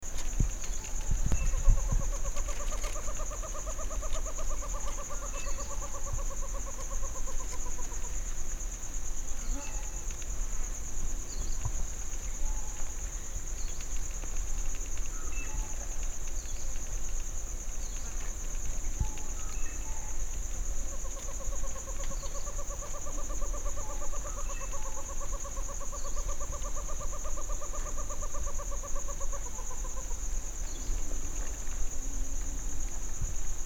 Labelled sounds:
Forest Owlet (Athene blewitti)
- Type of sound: song
- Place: Melghat Tiger Reserve, Maharashtra, India
- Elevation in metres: 650
- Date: 2013-01-31 16:15